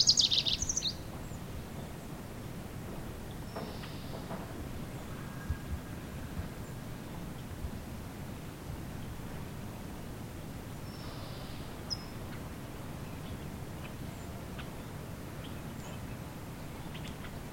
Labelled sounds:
Rufous-crowned Sparrow (Aimophila ruficeps)
- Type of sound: song